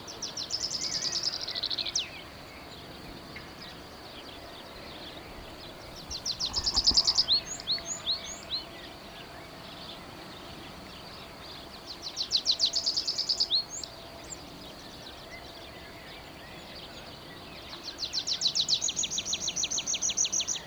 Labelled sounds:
Tree Pipit (Anthus trivialis)
- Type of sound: song